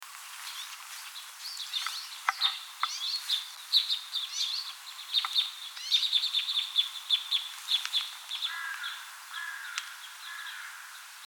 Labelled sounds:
Red Crossbill (Loxia curvirostra)
- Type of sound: flight call
- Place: Billudens NR, Uppland, Sweden
- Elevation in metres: 50
- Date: 2009-10-03 09:00
- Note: Type Y (IJmuiden). Female, just before and while taking off